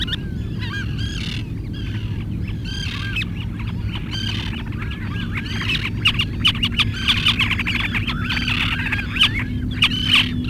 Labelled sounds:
Semipalmated Plover (Charadrius semipalmatus)
- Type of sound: call
- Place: Chatham, Barnstable County, Massachusetts, United States
- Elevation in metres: 0
- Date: 2001-08-16